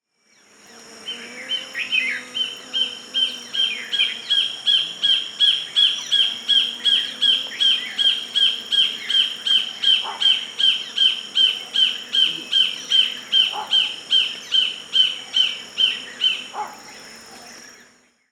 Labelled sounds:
Pacific Kingfisher (Todiramphus sacer)
- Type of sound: song
- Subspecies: sacer
- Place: Navosa, Nadroga-Navosa, Western Division, Fiji
- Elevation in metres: 120
- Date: 2017-04-28 07:00